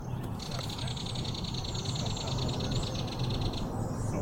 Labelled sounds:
Belted Kingfisher (Megaceryle alcyon)
- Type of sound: call
- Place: Minnesota River NWR Bloomington Ferry Unit, United States
- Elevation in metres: 220
- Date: 2020-06-25 09:30